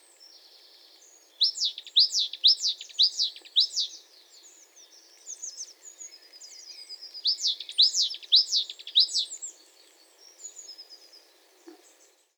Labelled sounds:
Great Tit (Parus major)
- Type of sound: song